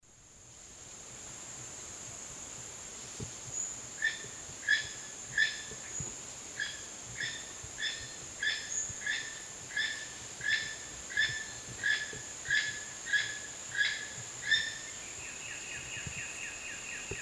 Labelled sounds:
Keel-billed Toucan (Ramphastos sulfuratus)
- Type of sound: song
- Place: Pipeline Road, Panama
- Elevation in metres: 70
- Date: 2012-02-22